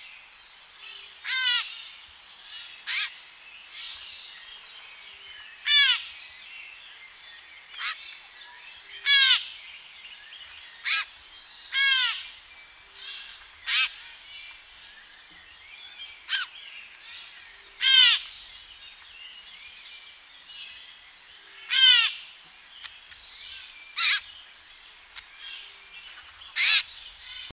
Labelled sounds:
Black-chested Jay (Cyanocorax affinis)
- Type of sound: call
- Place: El Campano, above Minca, Santa Marta Mountains, Colombia
- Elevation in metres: 1350
- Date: 2019-06-01 06:14